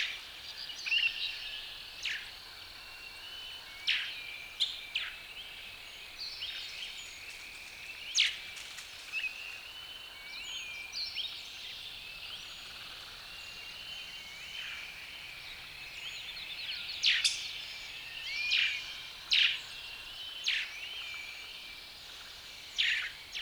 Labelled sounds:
Sinaloa Martin (Progne sinaloae)
- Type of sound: call